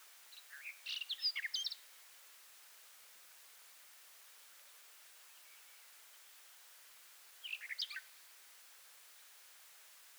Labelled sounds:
Barred Warbler (Curruca nisoria)
- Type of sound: song